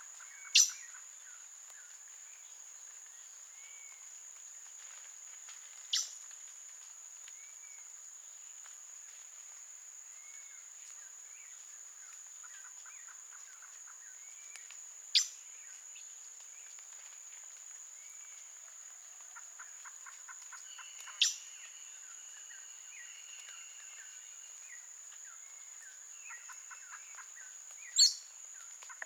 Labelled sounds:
Black-headed Saltator (Saltator atriceps)
- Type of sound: call
- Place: Sendero de Xocen, Mexico
- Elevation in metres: 30
- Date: 2016-08-12 16:00